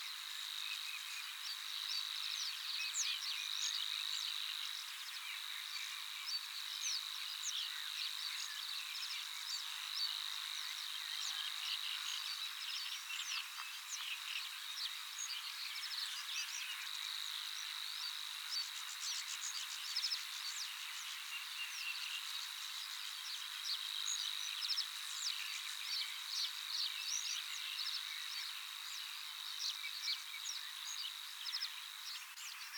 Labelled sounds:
Savi's Warbler (Locustella luscinioides)
- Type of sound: song